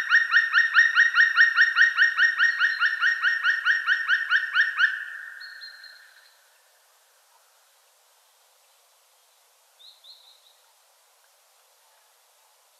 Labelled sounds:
Black Woodpecker (Dryocopus martius)
- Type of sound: call